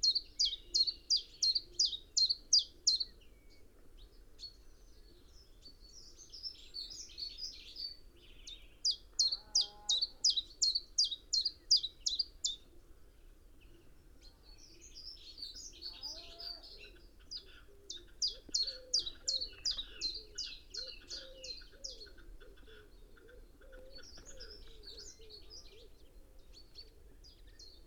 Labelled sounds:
Common Chiffchaff (Phylloscopus collybita)
- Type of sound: song